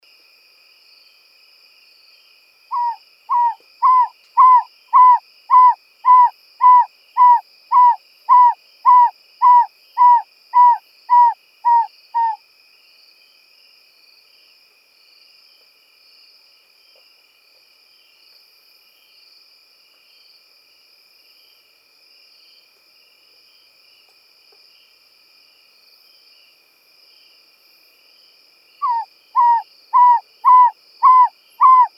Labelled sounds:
African Barred Owlet (Glaucidium capense)
- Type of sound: song
- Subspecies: ngamiense
- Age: adult
- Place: Masarwa, Ngamiland East, North-West District, Botswana
- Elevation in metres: 950
- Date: 1968-02-05 21:00